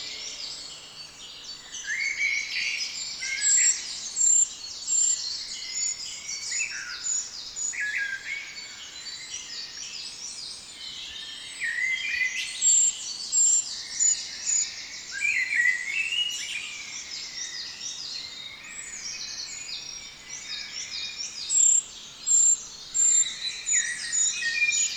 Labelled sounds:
Eurasian Treecreeper (Certhia familiaris)
- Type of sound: call